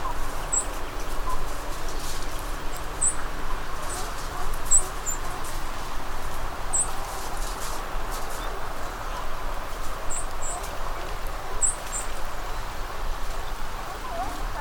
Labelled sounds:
White-crowned Sparrow (Zonotrichia leucophrys)
- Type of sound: flight call